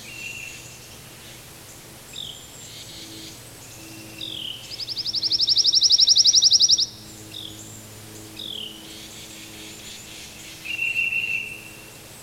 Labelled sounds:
Pine Warbler (Setophaga pinus)
- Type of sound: song